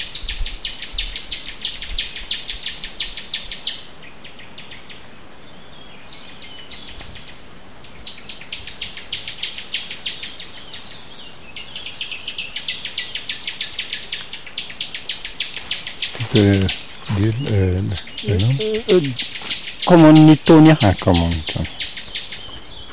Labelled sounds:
Common Newtonia (Newtonia brunneicauda)
- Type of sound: song
- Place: Andasibe, Perinet, Toamasina, Madagascar
- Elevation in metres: 950
- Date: 2010-12-30 09:00